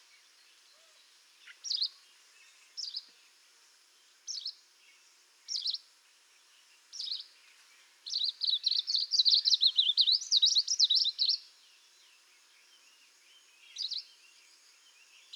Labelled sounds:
Two-barred Warbler (Phylloscopus plumbeitarsus)
- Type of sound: call, song
- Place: Pak Sha O, Sai Kung District, New Territories, Hong Kong, China
- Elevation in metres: 70
- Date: 2020-05-09 11:30
- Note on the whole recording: Edge of evergreen broadleaf secondary forest. 12dB HP 1kHz